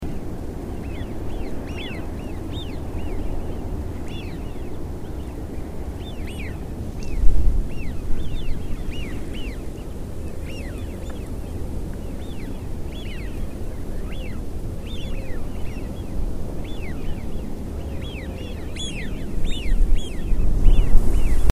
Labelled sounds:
Eurasian Wigeon (Mareca penelope)
- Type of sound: call
- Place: Near Siddlesham, Sussex, United Kingdom
- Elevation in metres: 1
- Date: 2012-02-01 16:00